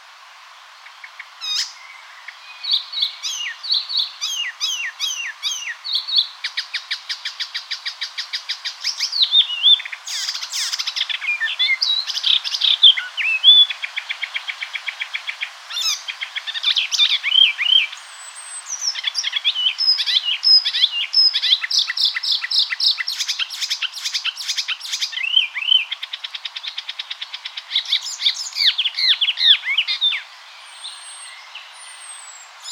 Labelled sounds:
Icterine Warbler (Hippolais icterina)
- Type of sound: song